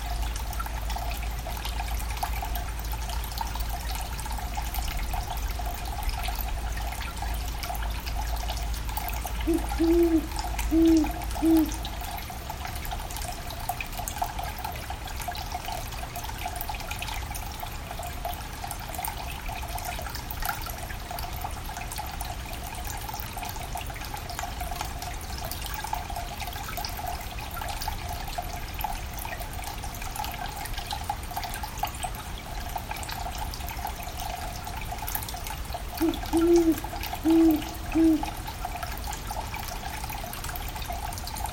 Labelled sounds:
Great Horned Owl (Bubo virginianus)
- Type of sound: call